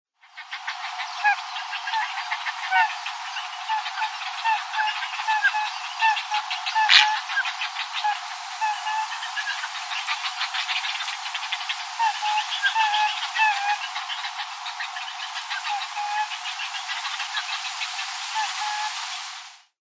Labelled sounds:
Eurasian Coot (Fulica atra)
- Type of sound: call, agitation call
- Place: Naardermeer, Naarden, Netherlands
- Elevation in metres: 0
- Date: 2006-07-07